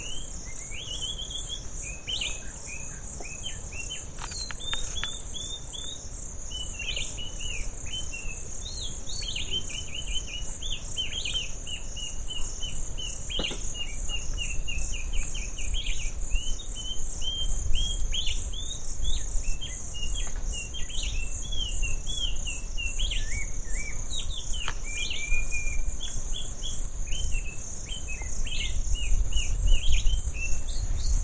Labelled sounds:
Bearded Scrub Robin (Cercotrichas quadrivirgata)
- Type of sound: song
- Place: Brindavan River Camp, Zambezi River, Zambia
- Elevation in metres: 360
- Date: 2015-07-13 15:30